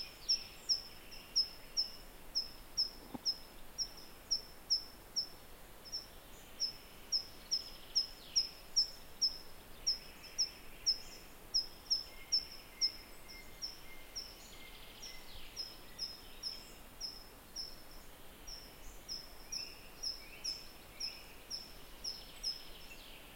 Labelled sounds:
Tree Pipit (Anthus trivialis)
- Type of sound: call